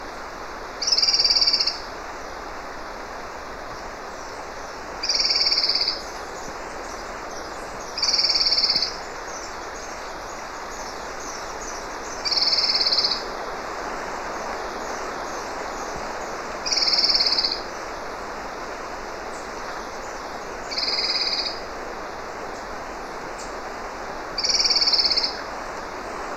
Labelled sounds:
Merida Tapaculo (Scytalopus meridanus)
- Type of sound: call
- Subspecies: fuscicauda
- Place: Yacambu NP, Lara, Venezuela
- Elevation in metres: 1300
- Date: 1997-12-22 07:30
- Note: ID certainty 100%. (Archiv. tape 63 side A track 23 seq. A)